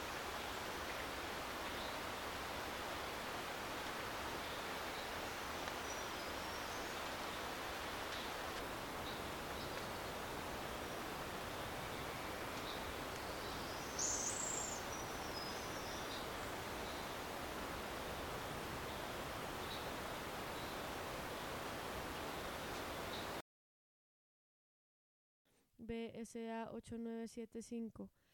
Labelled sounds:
Spotted Barbtail (Premnoplex brunnescens)